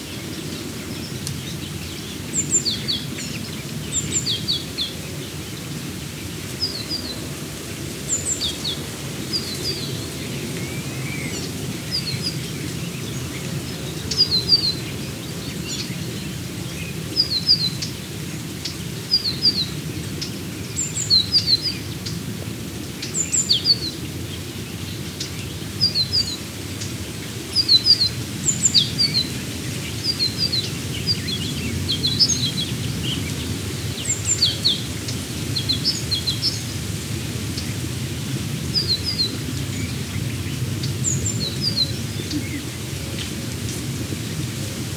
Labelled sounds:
Great Tit (Parus major)
- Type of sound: song
- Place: Luz de Tavira (near Santa Luzia), Tavira, Faro, Portugal
- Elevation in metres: 10
- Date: 2019-01-11 15:55